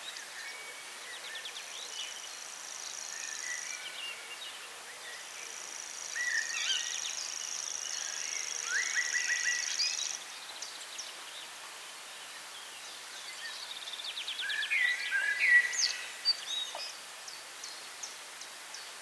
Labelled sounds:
Common Blackbird (Turdus merula)
- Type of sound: song